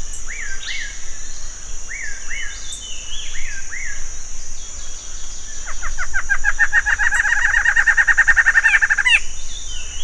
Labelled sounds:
Barred Antshrike (Thamnophilus doliatus)
- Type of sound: song